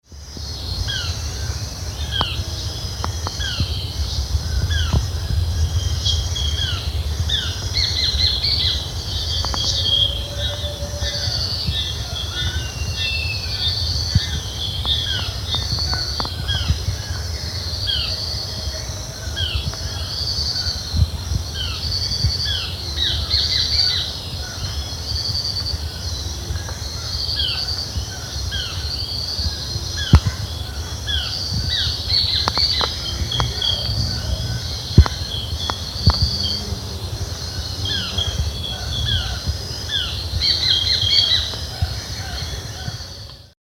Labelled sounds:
Dusky-chested Flycatcher (Myiozetetes luteiventris)
- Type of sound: dawn song
- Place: Morona-Santiago: e-slope Cord. de Cutucú: Uuntsuants, Ecuador
- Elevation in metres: 900
- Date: 2002-01-26 06:03